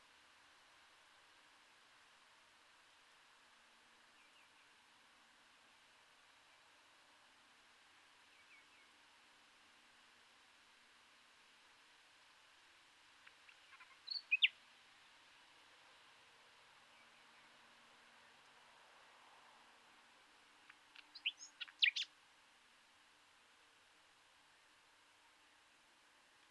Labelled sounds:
Common Nightingale (Luscinia megarhynchos)
- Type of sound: song